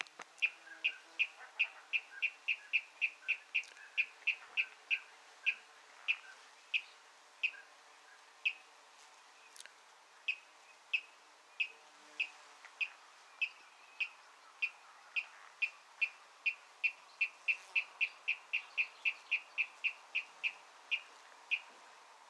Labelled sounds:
Water Rail (Rallus aquaticus)
- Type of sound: call
- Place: Réserve Ornithologique Du Teich (near Le Teich), Gironde, Nouvelle-Aquitaine, France
- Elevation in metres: 0
- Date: 2024-03-23 11:00